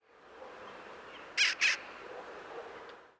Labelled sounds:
Western Jackdaw (Coloeus monedula)
- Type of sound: alarm call
- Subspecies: soemmerringii
- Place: Tartu, Tartu City, Tartu maakond, Estonia
- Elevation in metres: 70
- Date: 2020-11-12 16:00